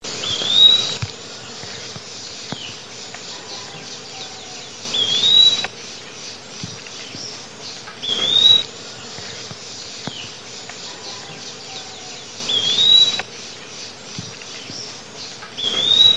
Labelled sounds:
Eastern Wood Pewee (Contopus virens)
- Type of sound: song
- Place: Finca San Jorge, Morelia/Caquetá, Colombia
- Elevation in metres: 240
- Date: 2020-03-30 13:30